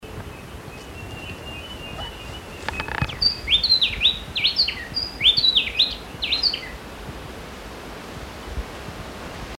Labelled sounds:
Hermit Wood Wren (Henicorhina anachoreta)
- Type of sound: song
- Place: Magdalena: San Lorenzo ridge, Sierra Nevada de Santa Marta, Colombia
- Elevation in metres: 2600
- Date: 2007-02-12 07:30
- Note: Humid forest. Krabbe (2008) cut 5. Tape reference: A 145-146